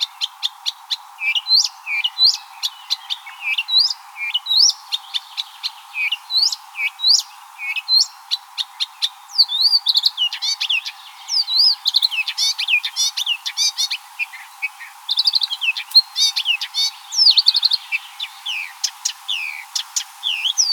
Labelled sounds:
Blyth's Reed Warbler (Acrocephalus dumetorum)
- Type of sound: song